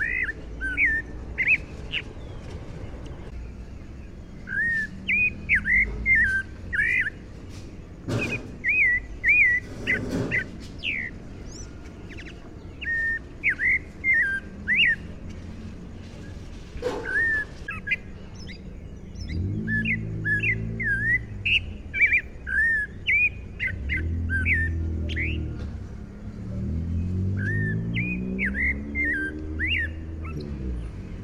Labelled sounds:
Clay-colored Thrush (Turdus grayi)
- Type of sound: song